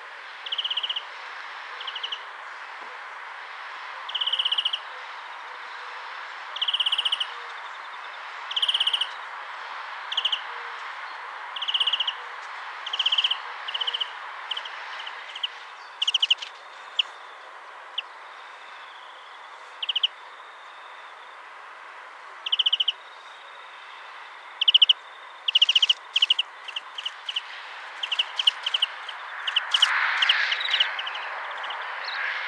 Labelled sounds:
European Greenfinch (Chloris chloris)